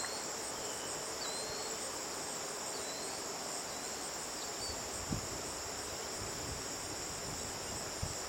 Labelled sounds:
Killdeer (Charadrius vociferus)
- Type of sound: flight call
- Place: Lab of Ornithology (near Ithaca), Tompkins County, New York, United States
- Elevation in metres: 320
- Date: 2022-08-30 09:30